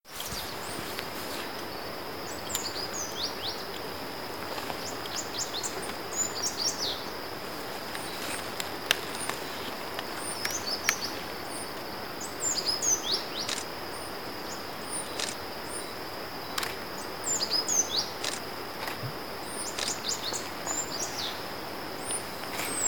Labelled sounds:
Dusky-headed Brushfinch (Atlapetes fuscoolivaceus)
- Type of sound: song
- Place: Reserva Natural Los Ariscos, Pitalito, Huila, Colombia
- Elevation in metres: 1900
- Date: 2019-08-23 09:15